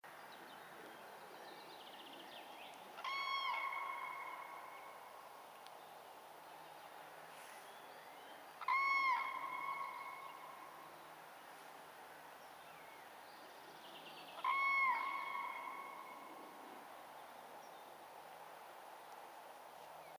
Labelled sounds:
Common Crane (Grus grus)
- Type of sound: call
- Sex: male
- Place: Berlin, Spandau Forest, Germany
- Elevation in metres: 30
- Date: 2019-04-08 10:50
- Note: Large clearing in Spandau Forest. Male calling